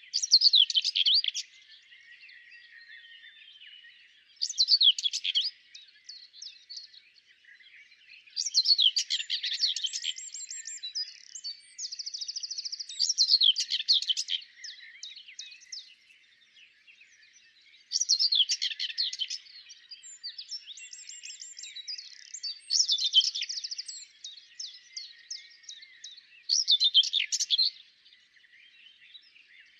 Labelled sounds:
Common Whitethroat (Curruca communis)
- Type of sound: song